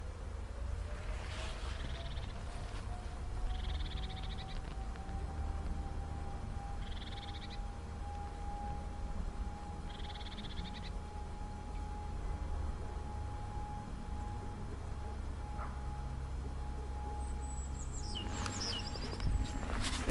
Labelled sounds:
Eurasian Blue Tit (Cyanistes caeruleus)
- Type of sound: alarm call, call
- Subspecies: caeruleus
- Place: Gmina Kęty (near Kęty), Powiat oświęcimski, Małopolskie, Poland
- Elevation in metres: 280
- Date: 2022-01-11 11:25